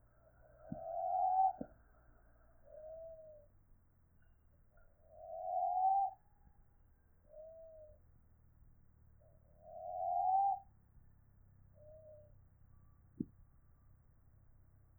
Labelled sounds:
Flores Sea Cuckoo-Dove (Macropygia macassariensis)
- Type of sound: song
- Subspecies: macassariensis
- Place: Selayar Island, Kabupaten Selayar, Sulawesi Selatan, Indonesia
- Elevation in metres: 220
- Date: 2020-01-23 08:00